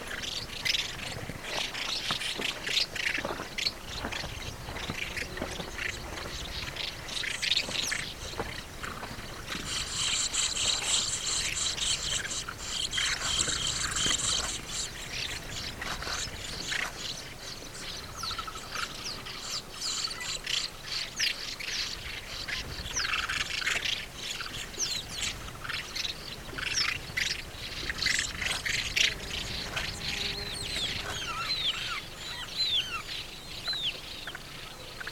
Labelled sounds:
Siberian House Martin (Delichon lagopodum)
- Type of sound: call